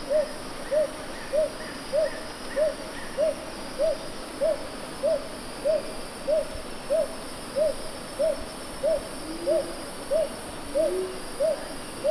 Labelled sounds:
Bronze Ground Dove (Pampusana beccarii)
- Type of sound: song